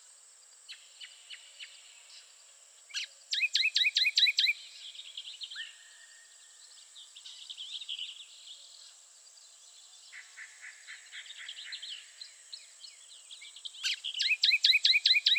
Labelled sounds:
Canyon Towhee (Melozone fusca)
- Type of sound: song